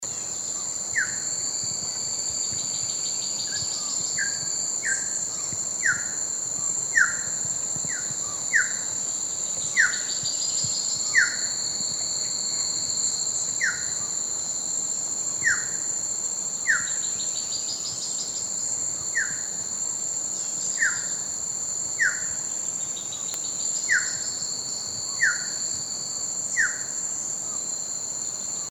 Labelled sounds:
Scarlet-rumped Cacique (Cacicus microrhynchus)
- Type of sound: call
- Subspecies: pacificus
- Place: El Oro: Daucay, Ecuador
- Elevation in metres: 750
- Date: 1993-04-20 13:00